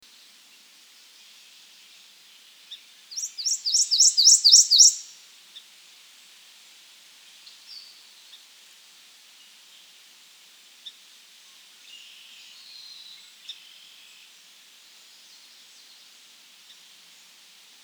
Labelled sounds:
Prothonotary Warbler (Protonotaria citrea)
- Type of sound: song
- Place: Moraine Hills State Park - McHenry Dam, McHenry County, Illinois, United States
- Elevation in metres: 220
- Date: 2018-05-28 09:21
- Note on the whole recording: Singing directly above the microphone, approximately 25 feet above ground. Light wind throughout; approximate 1.5 minutes of heavy wind and silence removed in two separate segments